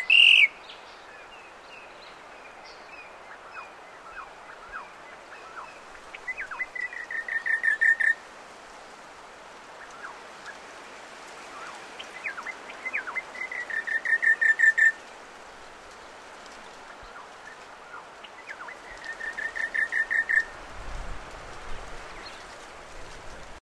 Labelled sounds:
White-browed Robin-Chat (Cossypha heuglini)
- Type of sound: song